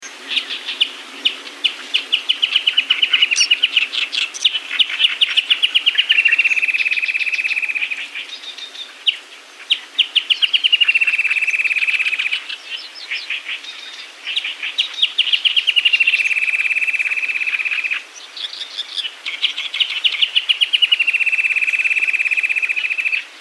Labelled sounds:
Reed Parrotbill (Calamornis heudei)
- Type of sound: song
- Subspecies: polivanovi
- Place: Cape Nanhui, China
- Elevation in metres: 0
- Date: 2019-05-15 11:30